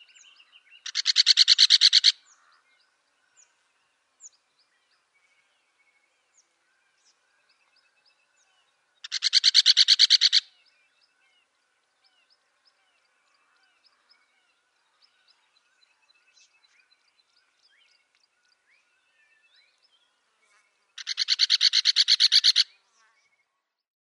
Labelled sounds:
Cardinal Woodpecker (Dendropicos fuscescens)
- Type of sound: call